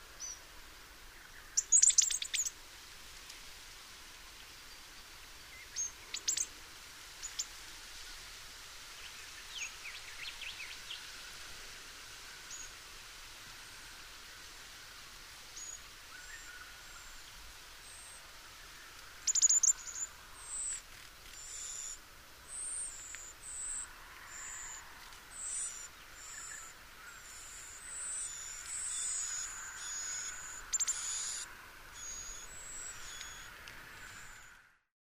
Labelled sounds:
Buff-rumped Thornbill (Acanthiza reguloides)
- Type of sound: call